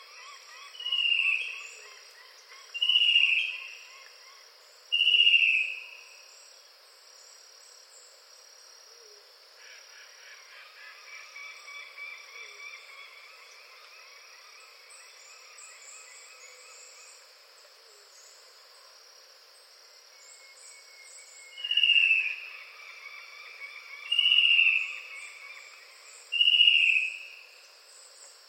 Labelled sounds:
Chestnut-breasted Cuckoo (Cacomantis castaneiventris)
- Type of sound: song
- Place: Syoubri, Arfak Mountains, Indonesia
- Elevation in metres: 1100
- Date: 2017-09-12 10:30